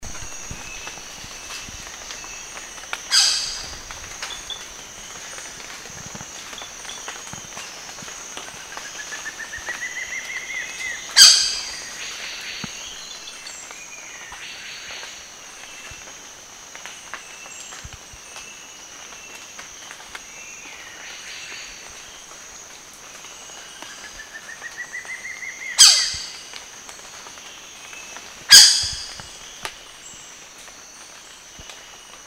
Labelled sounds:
Black-necked Red Cotinga (Phoenicircus nigricollis)
- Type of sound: call
- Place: San Lorenzo, Loreto, Peru
- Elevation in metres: 160
- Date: 2013-06-19 08:00